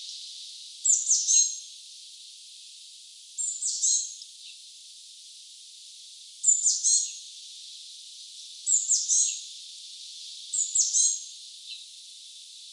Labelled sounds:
Eurasian Blue Tit (Cyanistes caeruleus)
- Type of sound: call